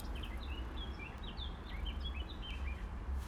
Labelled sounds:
Eurasian Blackcap (Sylvia atricapilla)
- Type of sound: song
- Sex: male
- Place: Schuerbekerstr. Hamburg, Germany
- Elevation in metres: 116
- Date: 2022-04-17 15:20
- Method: in the hand